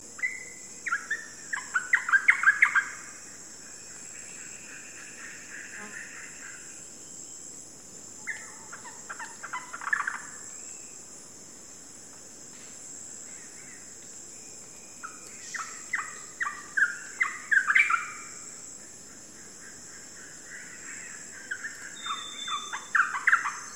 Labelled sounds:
Western Nicator (Nicator chloris)
- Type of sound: song
- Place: Parc National du Banco, Ivory Coast
- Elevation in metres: 30
- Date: 2019-12-17 11:00